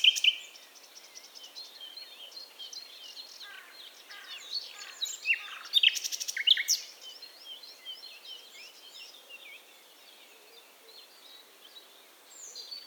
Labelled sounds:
Common Nightingale (Luscinia megarhynchos)
- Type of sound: song